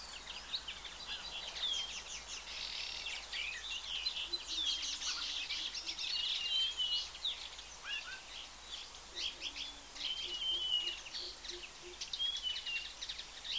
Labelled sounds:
Common Linnet (Linaria cannabina)